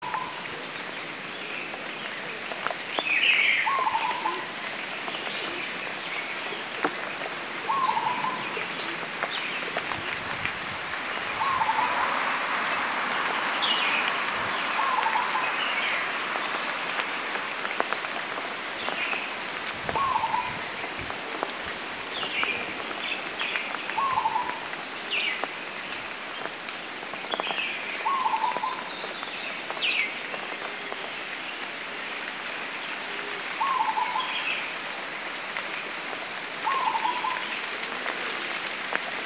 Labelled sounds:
Red Fody (Foudia madagascariensis)
- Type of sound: call
- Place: Curepipe, Plaines Wilhems, Mauritius
- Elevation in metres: 600
- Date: 2014-11-18 09:30